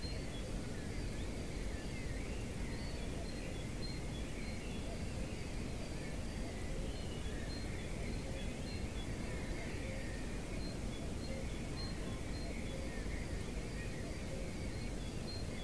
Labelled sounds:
Common Cuckoo (Cuculus canorus)
- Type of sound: call
- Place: Roosendaal, Roosendaal, Noord-Brabant, Netherlands
- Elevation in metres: 10
- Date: 2020-05-17 05:03